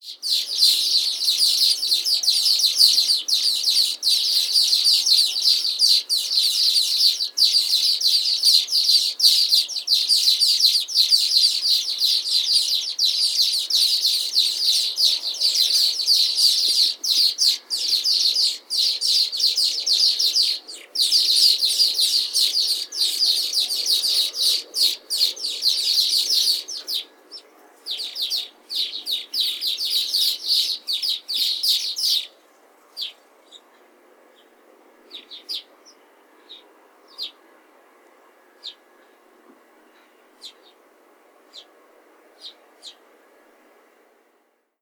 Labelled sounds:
Grey-crowned Rosy Finch (Leucosticte tephrocotis)
- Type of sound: begging call
- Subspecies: umbrina
- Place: St. Paul Island, Alaska, United States
- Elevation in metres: 3
- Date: 2012-06-18 20:57
- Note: Calling from inside a nest. Hatched a few days earlier